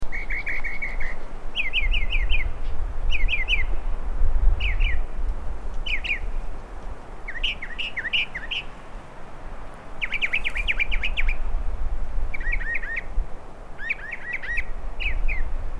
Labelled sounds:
Northern Mockingbird (Mimus polyglottos)
- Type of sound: song
- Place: Carrizo Canyon, Baca County, Colorado, United States
- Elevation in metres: 1500
- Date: 2013-05-25 16:34
- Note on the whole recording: Same session and individual as XC172647. Habitat is semi-arid grassland and pinyon-juniper woodland